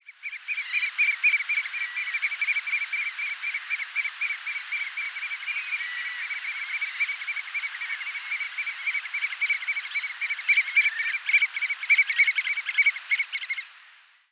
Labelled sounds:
American Oystercatcher (Haematopus palliatus)
- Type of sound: call, collective calls
- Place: Playa Las Machas, Arica, Región de Arica y Parinacota, Chile
- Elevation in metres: 10
- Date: 2019-08-04 16:00